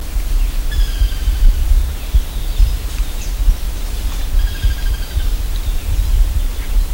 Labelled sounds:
Javan Flameback (Chrysocolaptes strictus)
- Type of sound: call
- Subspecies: strictus
- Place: Taman Hidup, Yang Highlands, Gading, Probolinggo, Jawa Timur, Indonesia
- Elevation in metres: 2000
- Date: 1989-07-04 13:45